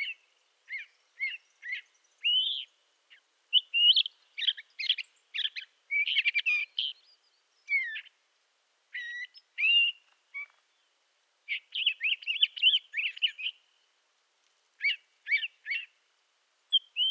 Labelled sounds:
Crissal Thrasher (Toxostoma crissale)
- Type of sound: song